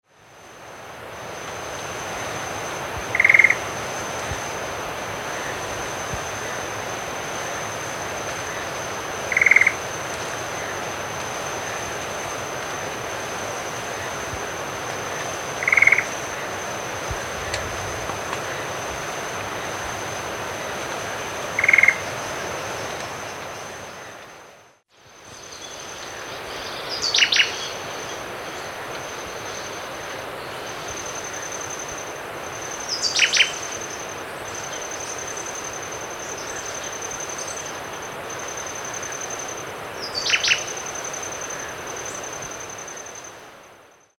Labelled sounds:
Bay Wren (Cantorchilus nigricapillus)
- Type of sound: call, song
- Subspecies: nigricapillus
- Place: Pichincha: Río Guaycuyacu, Ecuador
- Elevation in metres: 600
- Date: 2002-07-22 07:40